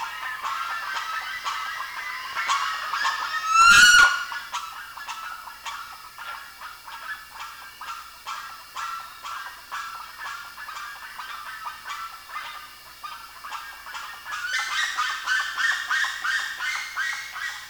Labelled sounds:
Cauca Guan (Penelope perspicax)